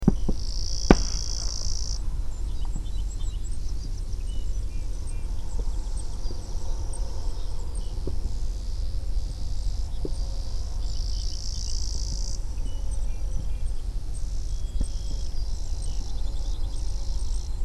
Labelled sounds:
Song Sparrow (Melospiza melodia)
- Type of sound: song
- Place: Wood Buffalo (near Fort McMurray), Division No. 16, Alberta, Canada
- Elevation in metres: 260
- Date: 2013-06-01 04:00
- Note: Clay colored sparrow immediately followed by 2 song sparrow songs